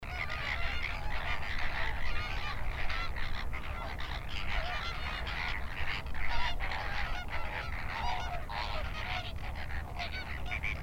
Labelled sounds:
Greater Flamingo (Phoenicopterus roseus)
- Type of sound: call
- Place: Delta de l'Ebre, Tarragona, Catalonia, Spain
- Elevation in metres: 0
- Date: 2019-01-15 09:30